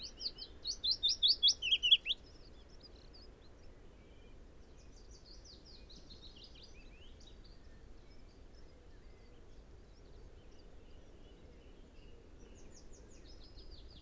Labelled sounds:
Willow Warbler (Phylloscopus trochilus)